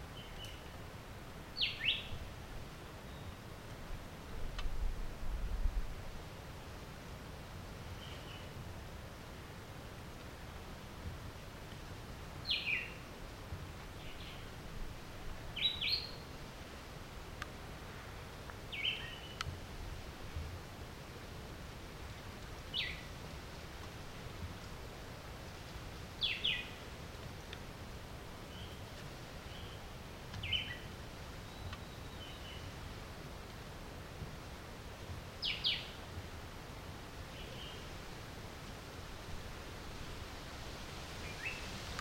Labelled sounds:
Yucatan Vireo (Vireo magister)
- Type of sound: song